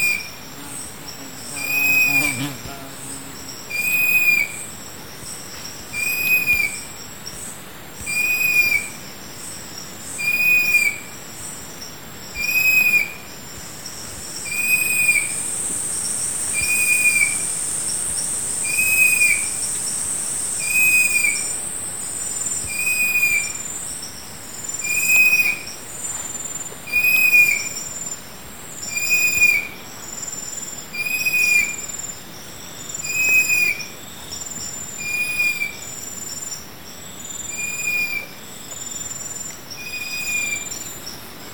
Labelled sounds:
Rufous-crowned Antpitta (Pittasoma rufopileatum)
- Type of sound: song